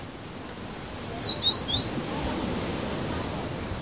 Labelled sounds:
Golden-crowned Warbler (Basileuterus culicivorus)
- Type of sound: song
- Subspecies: auricapilla
- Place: Pista Claudio Coutinho, Rio de Janeiro, Brazil
- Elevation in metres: 0
- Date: 2018-07-14 09:00